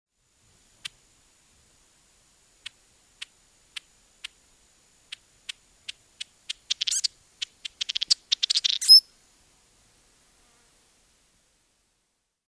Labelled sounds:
Dinelli's Doradito (Pseudocolopteryx dinelliana)
- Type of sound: song
- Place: Bajos Submeridionales (rio Saladillo canalizado y Ruta 13), San Cristobal, Santa Fe, Argentina
- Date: 2008-10-30